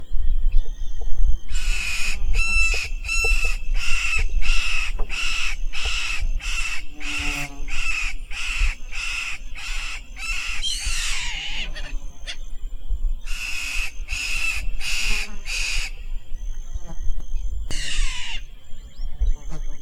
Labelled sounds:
Yellow-headed Caracara (Milvago chimachima)
- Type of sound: begging call
- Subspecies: cordata
- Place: Route de Guatemala (Kourou), French Guiana
- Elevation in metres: 10
- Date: 2013-10-10 08:00